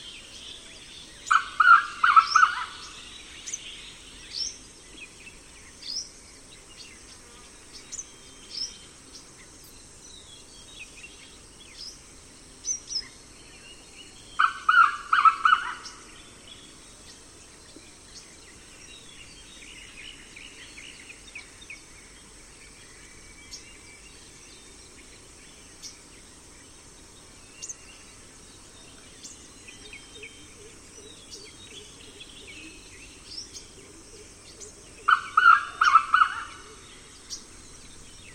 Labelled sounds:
Grey Junglefowl (Gallus sonneratii)
- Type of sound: call